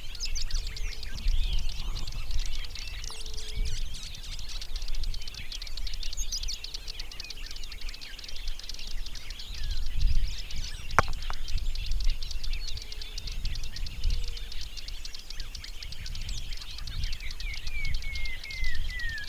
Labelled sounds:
Green Kingfisher (Chloroceryle americana)
- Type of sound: song